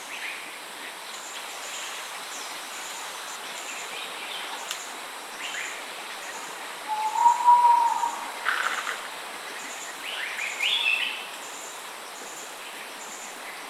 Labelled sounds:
Coral-billed Ground Cuckoo (Carpococcyx renauldi)
- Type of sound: song